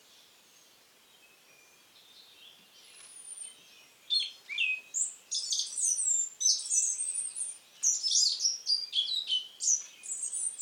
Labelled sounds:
Andean Slaty Thrush (Turdus nigriceps)
- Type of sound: call